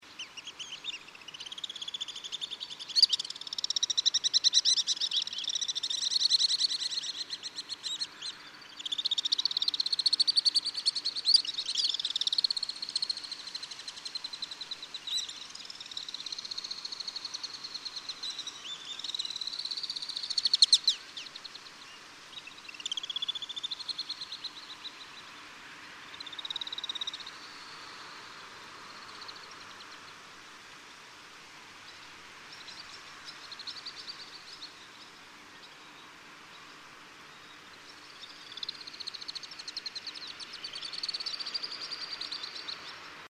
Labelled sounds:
Alpine Swift (Tachymarptis melba)
- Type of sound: flight call
- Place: El Baix Llobregat (near Esparreguera), Barcelona, Catalunya, Spain
- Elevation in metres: 70
- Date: 2016-08-10 10:14